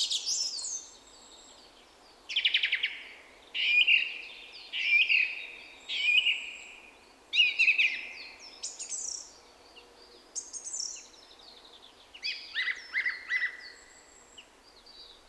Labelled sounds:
Song Thrush (Turdus philomelos)
- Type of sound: song